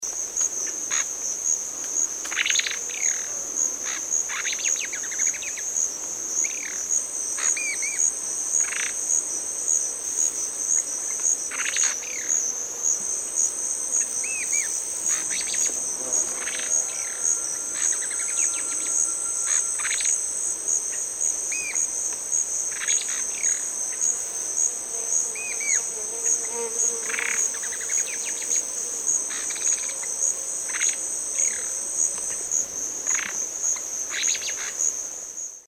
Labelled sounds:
Plain-crested Elaenia (Elaenia cristata)
- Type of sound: call, song
- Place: Pousada Thaimaçu. Rio São Benedito, Brazil
- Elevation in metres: 170
- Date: 2003-04-08 07:51
- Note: dense campina scrub with bushes and small trees, c. 6 m high - two birds. This recording is a duplicate of XC103666